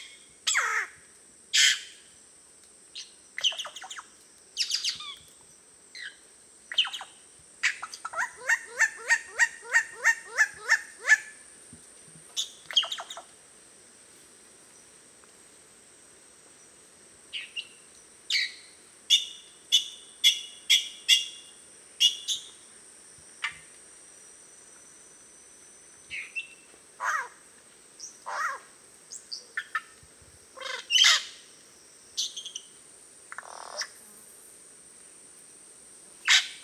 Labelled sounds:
Yellow-rumped Cacique (Cacicus cela)